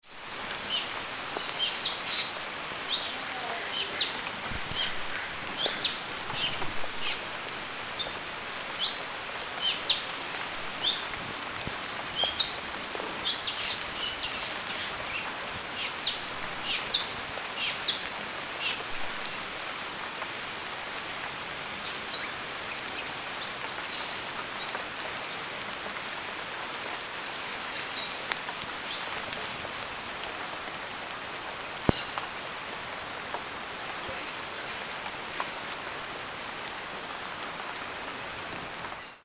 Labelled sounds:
Masked Crimson Tanager (Ramphocelus nigrogularis)
- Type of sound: call
- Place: Amazonia Lodge, Madre de Dios, Peru
- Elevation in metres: 550
- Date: 2011-09-24 9:34
- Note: At least seven at and around feeding platform (not sure how many vocal)